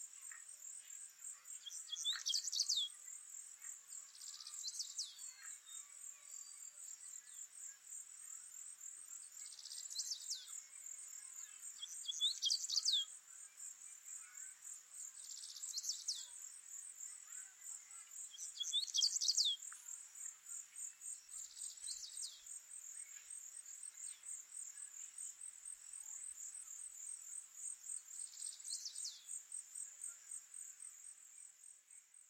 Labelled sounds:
Gosling's Bunting (Emberiza goslingi)
- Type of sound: song